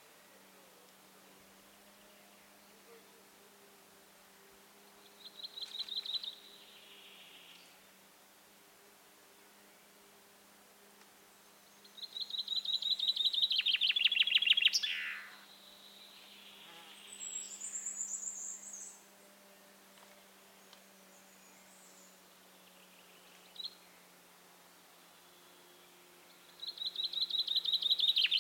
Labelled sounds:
Common Chaffinch (Fringilla coelebs)
- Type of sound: song